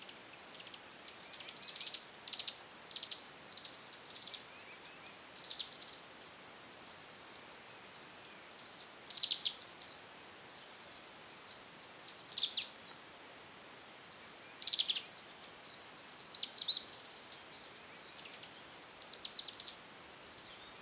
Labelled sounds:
Reunion Olive White-eye (Zosterops olivaceus)
- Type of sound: call
- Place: Saint-Denis, Saint Denis, France
- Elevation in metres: 1500
- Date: 2014-11-09 10:00